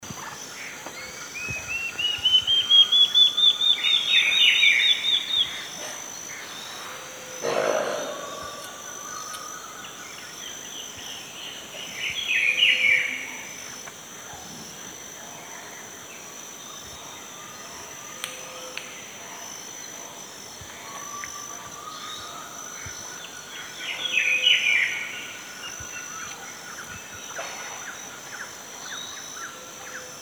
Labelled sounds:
Olivaceous Woodcreeper (Sittasomus griseicapillus)
- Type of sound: song
- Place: Rio Teuini, Serginal Tupy, Pauini, Amazonas, Brazil
- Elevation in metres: 100
- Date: 2013-05-11 07:00
- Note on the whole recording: Em mata de várzea no Rio Teuini (afluente da margem esquerda do Rio Purus), sul do Amazonas. Durante expedição de avaliação para ampliação da Floresta Nacional do Purus